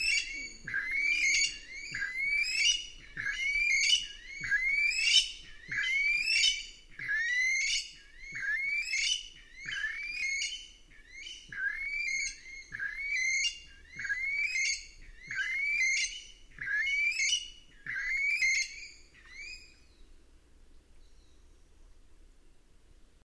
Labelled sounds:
White-throated Rail (Dryolimnas cuvieri)
- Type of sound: song